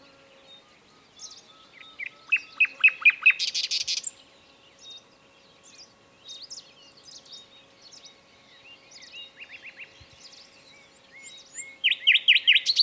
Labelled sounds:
Common Nightingale (Luscinia megarhynchos)
- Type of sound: song